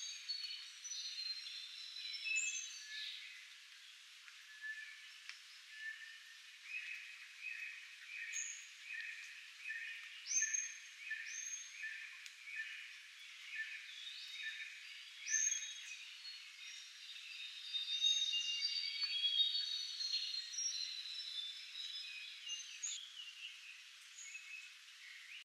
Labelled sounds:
Singing Quail (Dactylortyx thoracicus)
- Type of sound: song